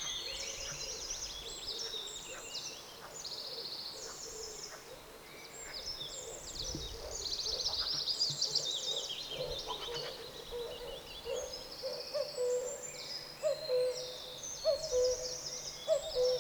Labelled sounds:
Common Cuckoo (Cuculus canorus)